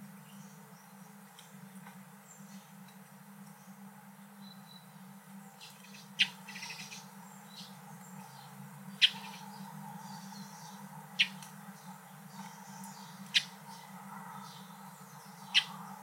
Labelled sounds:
House Sparrow (Passer domesticus)
- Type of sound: call